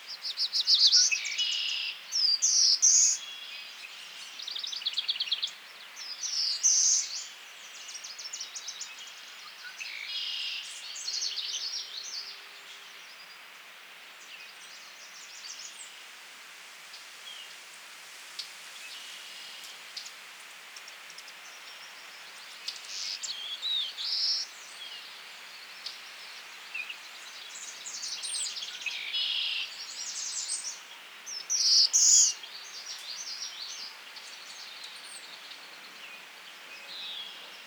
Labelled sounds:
Black-throated Blue Warbler (Setophaga caerulescens)